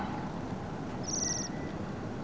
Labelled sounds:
Bohemian Waxwing (Bombycilla garrulus)
- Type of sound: flight call
- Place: Marki, powiat wołomiński, mazowieckie, Poland
- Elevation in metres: 80
- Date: 2022-12-10 08:00